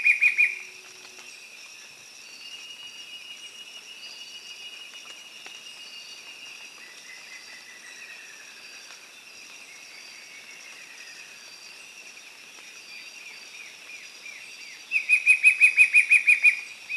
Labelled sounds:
East Amazonian Fire-eye (Pyriglena leuconota)